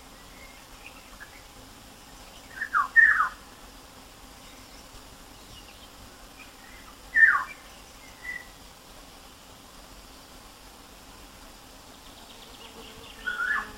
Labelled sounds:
Eurasian Golden Oriole (Oriolus oriolus)
- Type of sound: song